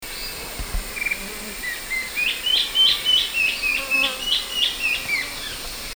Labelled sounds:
Amazonian Streaked Antwren (Myrmotherula multostriata)
- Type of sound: song
- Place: Dekma, Santa Cruz, Bolivia
- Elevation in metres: 220
- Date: 2019-12-14 16:12